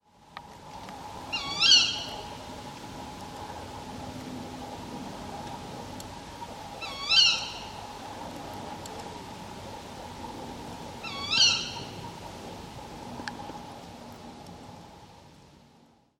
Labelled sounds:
Tawny Owl (Strix aluco)
- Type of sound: alarm call
- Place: Castricum, Castricum, Noord-Holland, Netherlands
- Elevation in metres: 20
- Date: 2015-07-16 00:30
- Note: Alarming an contacting bird, seen in flight